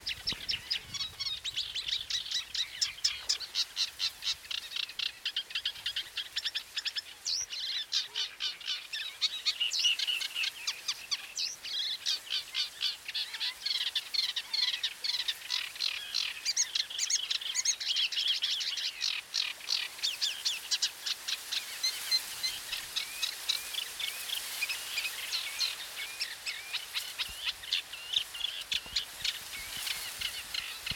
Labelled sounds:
Eurasian Reed Warbler (Acrocephalus scirpaceus)
- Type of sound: song
- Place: El Condado (near Hinojos), Sevilla, Andalucía, Spain
- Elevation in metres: 0
- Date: 2018-05-13 20:00